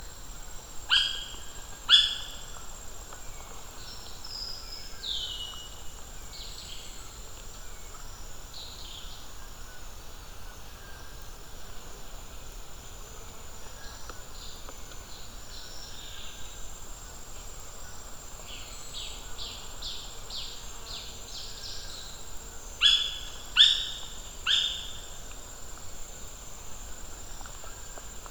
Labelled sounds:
Guianan Red Cotinga (Phoenicircus carnifex)
- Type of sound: call
- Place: Iracema falls, Presidente Figueiredo, Amazonas, Brazil
- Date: 2006-07-17 08:45
- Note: ID certainty 100%. (Archiv. tape 391 side B track 5 seq. A)